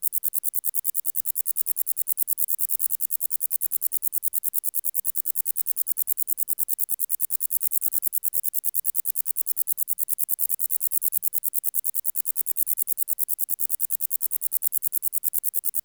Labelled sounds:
Croatian Meadow Bush-cricket (Bicolorana kraussi)
- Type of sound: calling song